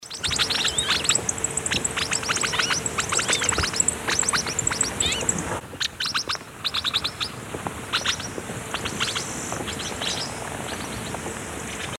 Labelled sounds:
Grey-hooded Parakeet (Psilopsiagon aymara)
- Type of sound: call
- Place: Potosí: Parinolqui Pampa, Bolivia
- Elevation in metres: 3100
- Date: 1995-04-07
- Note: Prosopis scrub. Ref.: NK CXIA 465-467, -470